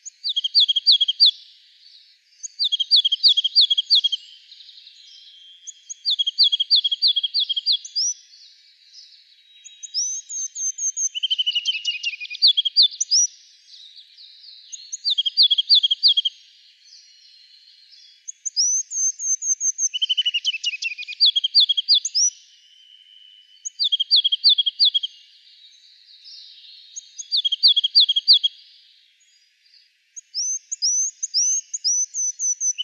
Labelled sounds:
Ruby-crowned Kinglet (Corthylio calendula)
- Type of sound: song